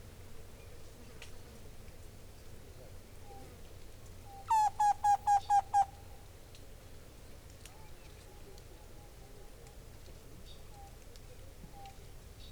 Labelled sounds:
Amazonian Antpitta (Hylopezus berlepschi)
- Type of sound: song